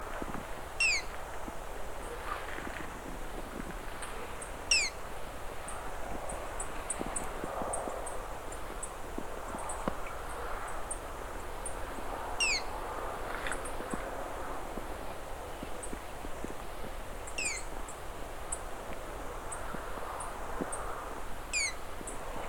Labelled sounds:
Ochre-browed Thistletail (Asthenes coryi)
- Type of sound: call
- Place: Laguna Mucubaji area, Merida, Venezuela
- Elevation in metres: 3400
- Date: 1997-04-18 10:00
- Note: ID certainty 100%. (Archiv. tape 59 side A track 4 seq. A)